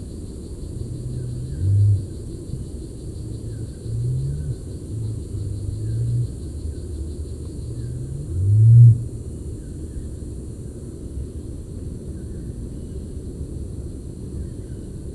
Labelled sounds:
Great Curassow (Crax rubra)
- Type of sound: booming